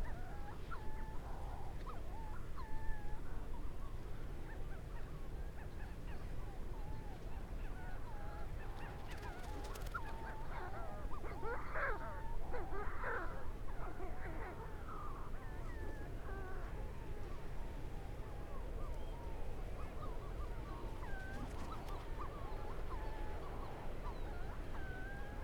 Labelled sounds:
Manx Shearwater (Puffinus puffinus)